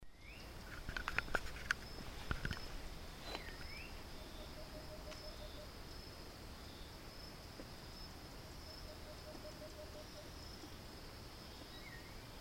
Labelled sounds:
Whiskered Screech Owl (Megascops trichopsis)
- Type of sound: song
- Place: San Francisco, Choluteca (Road to Jícaro Grande and El Trapiche), Honduras
- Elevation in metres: 1000
- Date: 2014-11-20 17:30